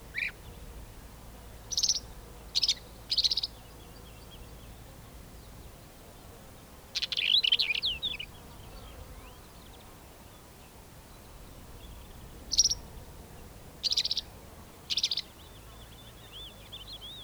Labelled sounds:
Western Black-eared Wheatear (Oenanthe hispanica)
- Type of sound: song